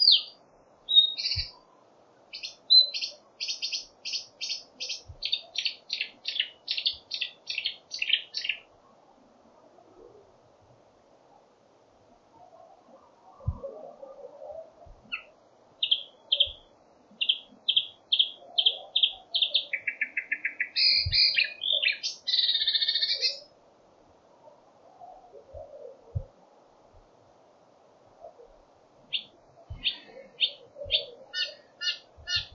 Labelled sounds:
Blyth's Reed Warbler (Acrocephalus dumetorum)
- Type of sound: song
- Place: Åminne, Värnamo Municipality, Jönköpings län, Sweden
- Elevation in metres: 150
- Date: 2020-06-17 00:15